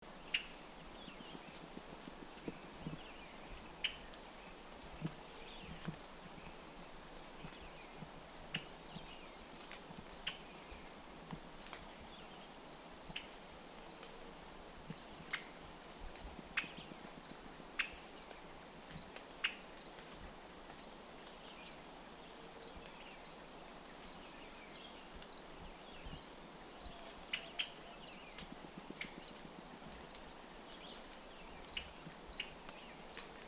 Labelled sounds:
Smoky-fronted Tody-Flycatcher (Poecilotriccus fumifrons)
- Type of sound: call
- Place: Conde, State of Bahia, Brazil
- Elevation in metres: 100
- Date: 2014-02-04 06:00
- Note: FCF756 - Fonoteca Casa da Floresta